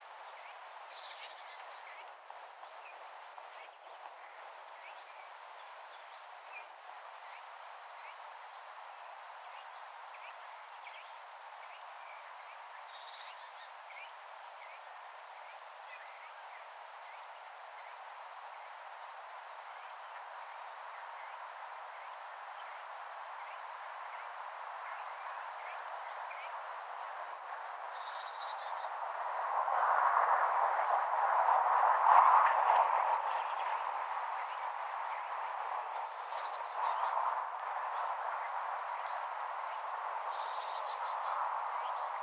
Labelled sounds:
Eurasian Blue Tit (Cyanistes caeruleus)
- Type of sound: call
- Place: Neuburg-Schrobenhausen (near Neuburg), Oberbayern, Bayern, Germany
- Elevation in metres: 380
- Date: 2015-03-28 10:00
- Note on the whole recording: "scold" -- -at rim of mixed forest in an 'snag-tree area'-- sound was trapped! ...sorry for the cars; and farmer machines nearby at the fields !!! -- "Vielen Dank an Hr. Maximilian R.! -der meinen recorder Vorort Brachte"--